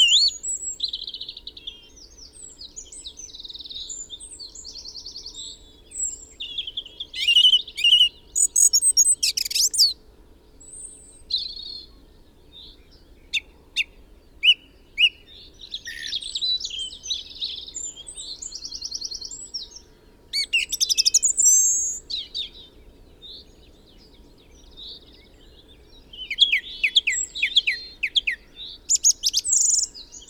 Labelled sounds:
Song Thrush (Turdus philomelos)
- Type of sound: song